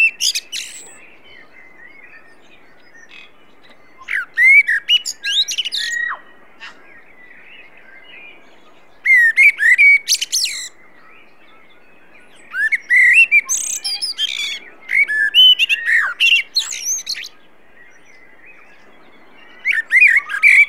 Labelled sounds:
Common Blackbird (Turdus merula)
- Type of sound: song